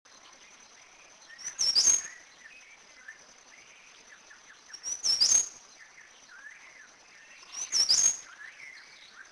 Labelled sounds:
Cabanis's Wren (Cantorchilus modestus)
- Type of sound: call
- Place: Finca Esperanza Verde, Matagalpa, Nicaragua
- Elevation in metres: 1120
- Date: 2009-06-28 16:30
- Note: high, thin call